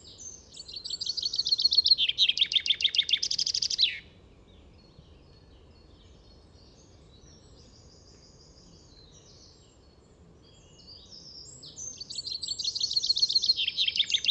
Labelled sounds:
Common Chaffinch (Fringilla coelebs)
- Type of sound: song